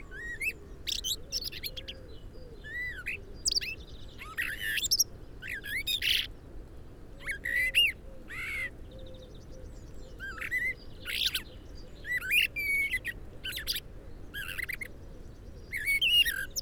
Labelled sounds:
Common Blackbird (Turdus merula)
- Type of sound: song